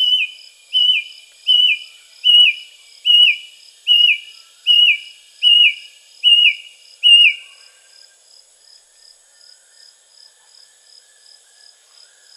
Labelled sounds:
Brush Cuckoo (Cacomantis variolosus)
- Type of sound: song